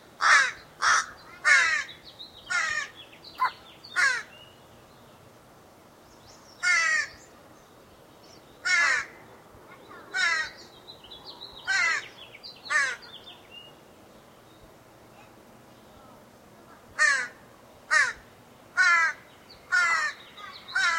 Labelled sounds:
American Crow (Corvus brachyrhynchos)
- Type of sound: call